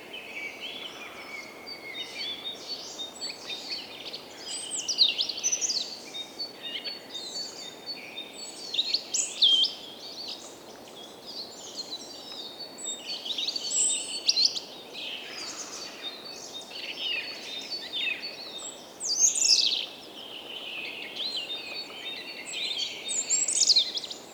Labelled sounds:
European Robin (Erithacus rubecula)
- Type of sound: song